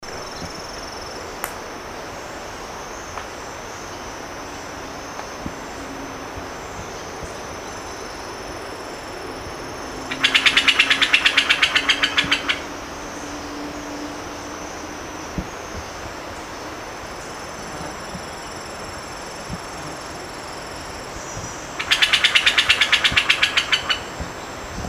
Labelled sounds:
Black-crowned Antpitta (Pittasoma michleri)
- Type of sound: call
- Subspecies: zeledoni
- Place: Quebrada Gonzalez, Braulio Carrillo NP, Limon, Costa Rica
- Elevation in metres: 500
- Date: 2014-07-01 09:00
- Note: Female calling in response to song played once. Some background noise of stream and distant road